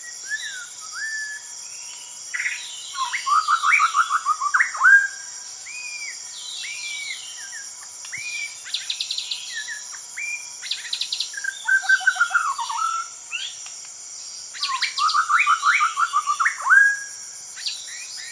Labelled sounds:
White-crowned Shama (Copsychus stricklandii)
- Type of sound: song